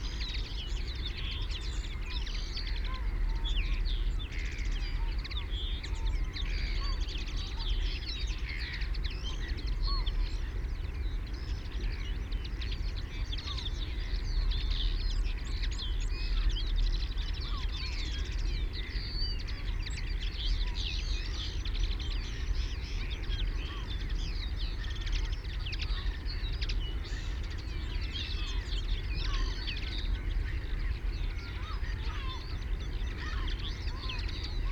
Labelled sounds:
Common Linnet (Linaria cannabina)